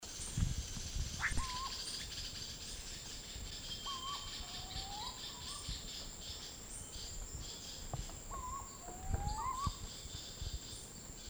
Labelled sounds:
Purple-throated Fruitcrow (Querula purpurata)
- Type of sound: call
- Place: 17km NW Pedro Vicente Maldonado, Pichincha, Ecuador
- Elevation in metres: 370
- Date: 1997-07-16 09:00
- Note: Natural calls from unseen birds